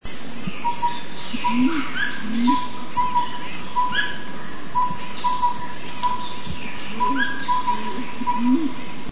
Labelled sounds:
Collared Owlet (Taenioptynx brodiei)
- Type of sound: song
- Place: Khao Yai National Park, Nakhon Ratchasima, Thailand